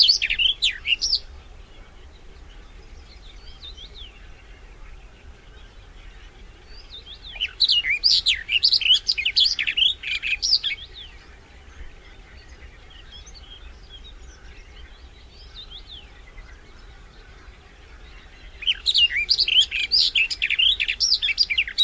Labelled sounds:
Barred Warbler (Curruca nisoria)
- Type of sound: song